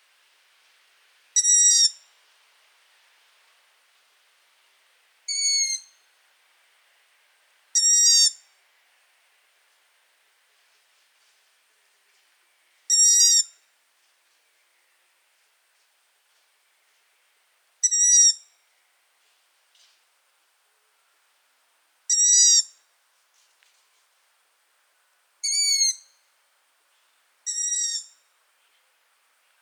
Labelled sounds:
Long-eared Owl (Asio otus)
- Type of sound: begging call